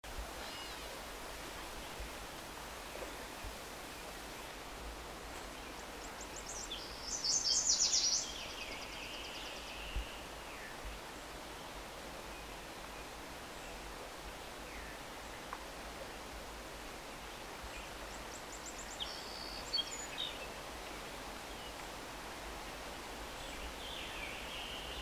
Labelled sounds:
American Yellow Warbler (Setophaga aestiva)
- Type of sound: song
- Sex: male
- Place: Bigelow Hollow State Park, Breakneck Pond area, Union, CT, United States
- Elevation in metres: 200
- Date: 2017-05-27 13:30
- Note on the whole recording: 3m away in shrubs bordering lake